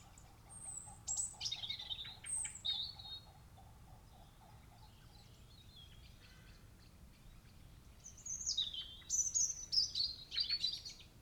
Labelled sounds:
European Robin (Erithacus rubecula)
- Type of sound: song